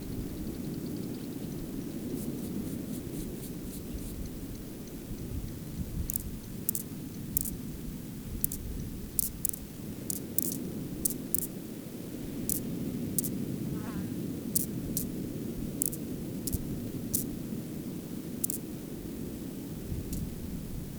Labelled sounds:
Ochrilidia socotrae
- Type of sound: calling song